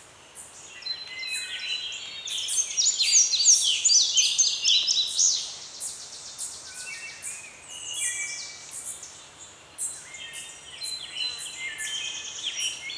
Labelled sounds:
Indigo Bunting (Passerina cyanea)
- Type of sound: song